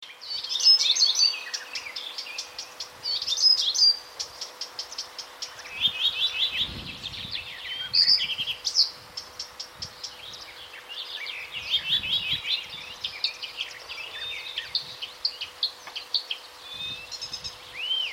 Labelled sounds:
Blyth's Reed Warbler (Acrocephalus dumetorum)
- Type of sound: song
- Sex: male
- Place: Kirkkojärvi, Hamina, Kymenlaakso, Finland
- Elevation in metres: 0
- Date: 2015-06-02 08:40
- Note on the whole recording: Imitations; 00:05:8 Common Whitethroat alarm 00:06:7 Eurasian Skylark flight call 00:31:2 European Nightjar 00:55:3 Northern Wheatear